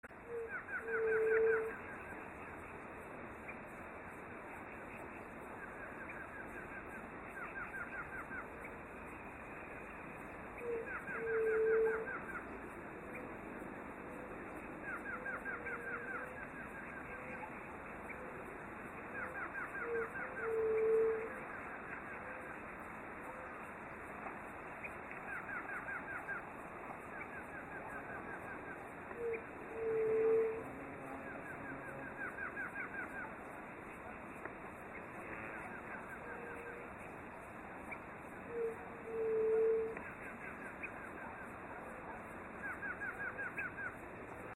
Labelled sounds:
Variable Antshrike (Thamnophilus caerulescens)
- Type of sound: song
- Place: FLONA da Ipanema, Ipero, Brazil
- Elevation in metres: 550
- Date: 2012-03-21 07:00